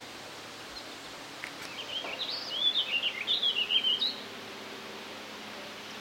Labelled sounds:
Warbling Vireo (Vireo gilvus)
- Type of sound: song
- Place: Burrillville, Providence County, Rhode Island, United States
- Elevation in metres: 110
- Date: 2014-06-20 16:30
- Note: Recorded with Audacity software on computer with Gigaware external mic. Habitat: Lakeside, deciduous forest, residential area. Singing often. Conditions: Sunny, 65 degrees F, moderate breeze